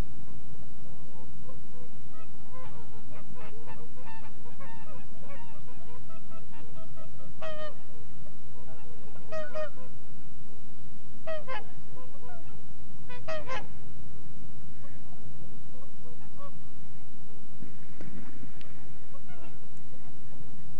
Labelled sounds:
Whooper Swan (Cygnus cygnus)
- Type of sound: nocturnal flight call